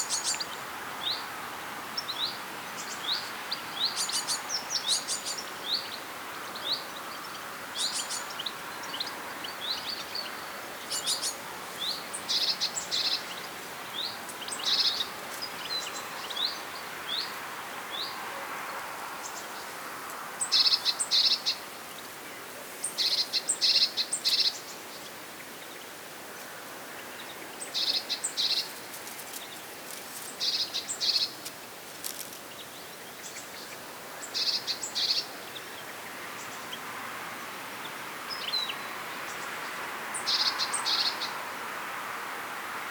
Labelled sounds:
Great Tit (Parus major)
- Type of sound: alarm call
- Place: Conceição de Tavira, Tavira, Faro, Portugal
- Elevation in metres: 70
- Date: 2019-02-15 18:08